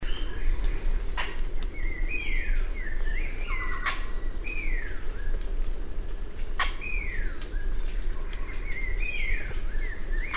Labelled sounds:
Peruvian Recurvebill (Syndactyla ucayalae)
- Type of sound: call
- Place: Cristalino Jungle Lodge, MT, Brazil
- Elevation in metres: 260
- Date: 2003-11-30 09:25
- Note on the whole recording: Haffer trail - terra firme forest with bamboo - first cut natural, second after playback - on playback of first cut a bird flew in unseen, making the 'cluck' calls recorded - a bird then hopped up on a fallen branch - plump, plain rufous, almost orange, with black tail.The second part of this cut was uploaded earlier as XC96047